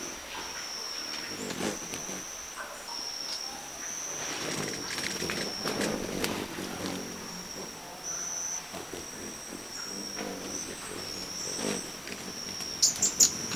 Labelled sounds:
Crowned Woodnymph (Thalurania colombica)
- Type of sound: call